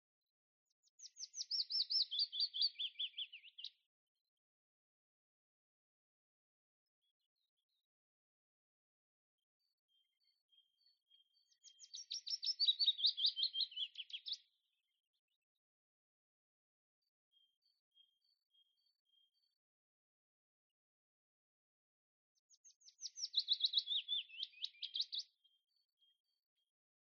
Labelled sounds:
Willow Warbler (Phylloscopus trochilus)
- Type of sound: song
- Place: Hudiksvall County, Gävleborgs län, Sweden
- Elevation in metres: 40
- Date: 2022-05-05 04:45